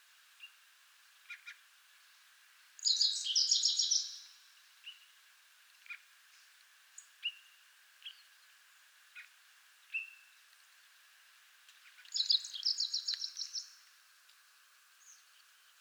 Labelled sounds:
Rufous-crowned Sparrow (Aimophila ruficeps)
- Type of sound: song